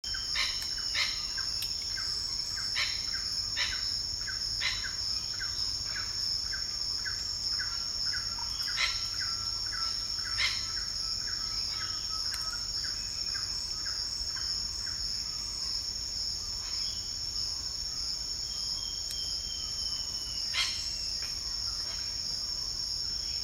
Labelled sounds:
Curl-crested Aracari (Pteroglossus beauharnaisii)
- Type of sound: call
- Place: Centro de Investigación y Conservación de Río Los Amigos (CICRA), Peru
- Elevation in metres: 260
- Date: 2018-08-19 07:30